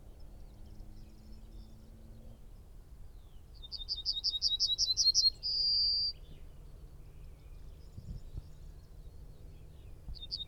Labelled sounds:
Yellowhammer (Emberiza citrinella)
- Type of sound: song